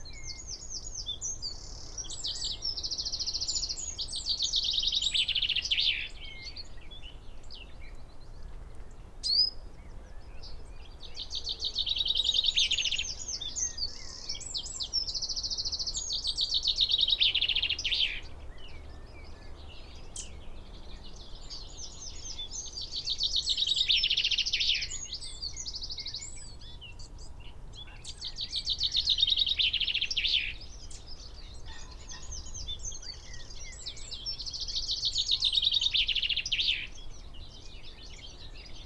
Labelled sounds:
Common Chaffinch (Fringilla coelebs)
- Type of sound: song